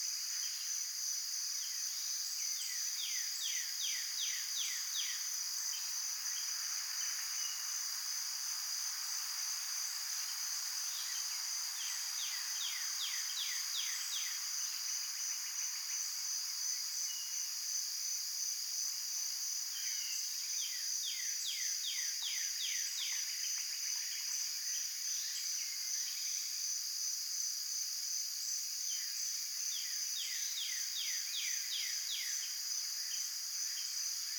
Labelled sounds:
Northern Cardinal (Cardinalis cardinalis)
- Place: Hendrix Habitat - Fairview, Williamson County, Tennessee, United States
- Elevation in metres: 260
- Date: 2020-07-29 05:30